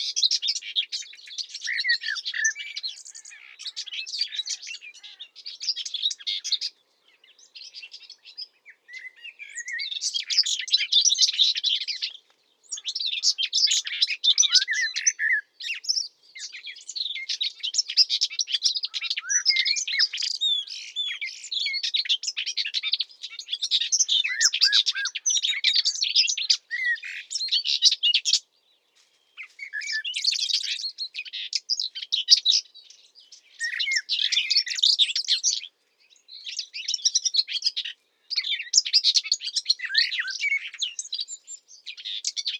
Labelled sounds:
Common Whitethroat (Curruca communis)